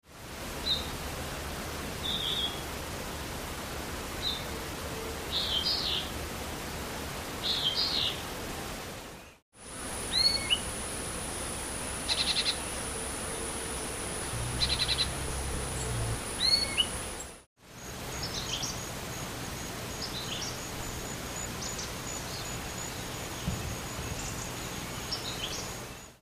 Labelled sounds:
Yellow-throated Euphonia (Euphonia hirundinacea)
- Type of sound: call, song
- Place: Lamanai Outpost Lodge, Belize
- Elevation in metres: 20
- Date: 2011-03-27